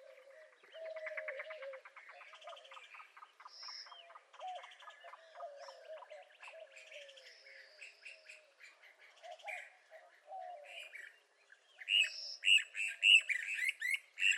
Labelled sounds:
Brown-crested Flycatcher (Myiarchus tyrannulus)
- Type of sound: call